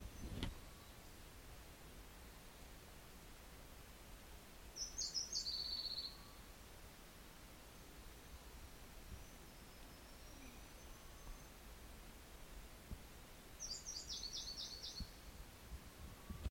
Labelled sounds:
Grey-cheeked Warbler (Phylloscopus poliogenys)
- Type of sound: song
- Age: adult
- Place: Lava, Darjeeling, West Bengal, India
- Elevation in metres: 1700
- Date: 2020-03-11 08:00